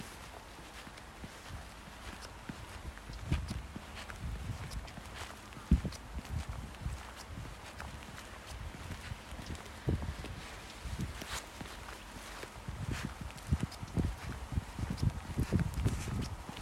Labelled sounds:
Dusky Warbler (Phylloscopus fuscatus)
- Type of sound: call
- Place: Malmö, Malmö Municipality, Skåne County, Sweden
- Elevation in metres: 0
- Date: 2021-10-02 12:30